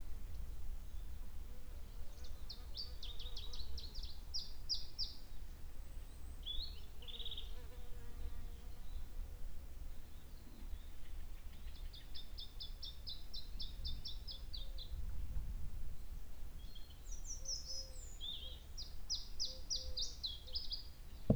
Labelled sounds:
Iberian Chiffchaff (Phylloscopus ibericus)
- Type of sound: song
- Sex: male
- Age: adult
- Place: Várzea de Rio de Moinhos, Portugal
- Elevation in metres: 10
- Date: 2024-02-20 11:53